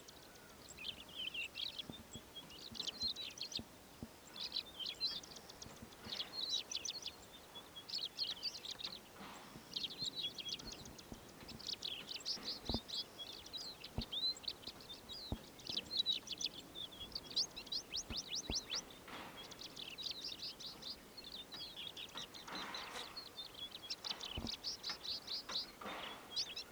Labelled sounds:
Melodious Lark (Mirafra cheniana)